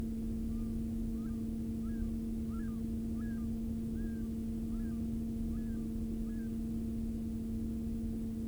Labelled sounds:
Great Spotted Cuckoo (Clamator glandarius)
- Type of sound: nocturnal flight call
- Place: Arrondissement de Carpentras (near Bédoin), Vaucluse, Provence-Alpes-Côte d'Azur, France
- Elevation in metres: 340
- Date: 2022-03-10 03:30